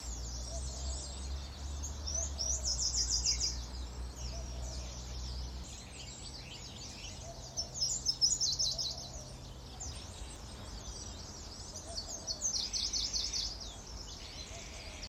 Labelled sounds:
Claudia's Leaf Warbler (Phylloscopus claudiae)
- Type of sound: song
- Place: Beijing, Peking University Campus, China
- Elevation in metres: 50
- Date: 2021-05-02 8:31